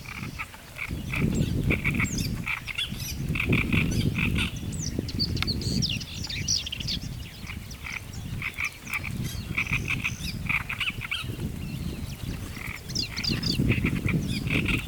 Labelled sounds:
Great Reed Warbler (Acrocephalus arundinaceus)
- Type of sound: song